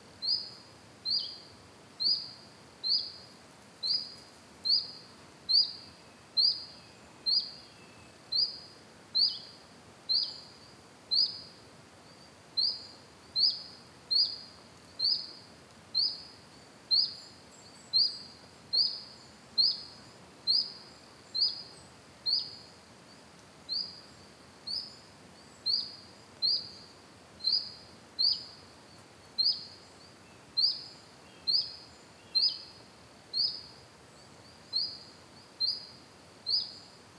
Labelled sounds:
Common Chiffchaff (Phylloscopus collybita)
- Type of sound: call